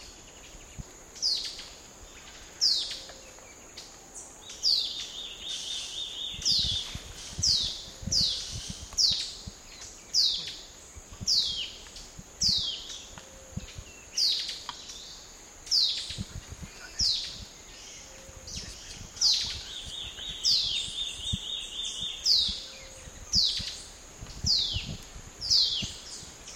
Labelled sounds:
Fulvous Shrike-Tanager (Lanio fulvus)
- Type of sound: call
- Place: Rio Grande forest reserve, Bolívar, Venezuela
- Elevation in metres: 160
- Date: 2015-02-09 00:00